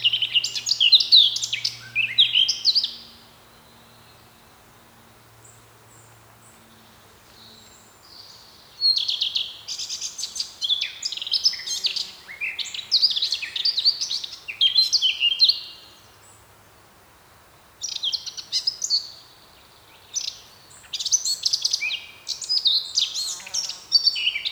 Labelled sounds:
Eurasian Blackcap (Sylvia atricapilla)
- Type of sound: song